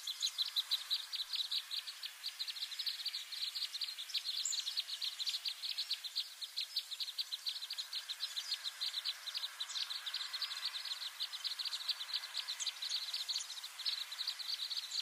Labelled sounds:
Red Crossbill (Loxia curvirostra)